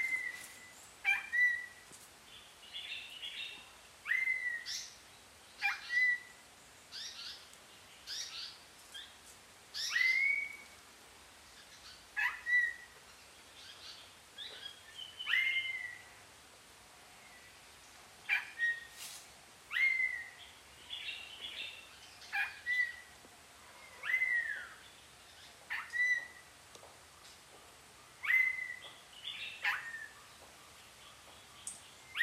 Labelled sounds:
Neumann's Starling (Onychognathus neumanni)
- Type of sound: call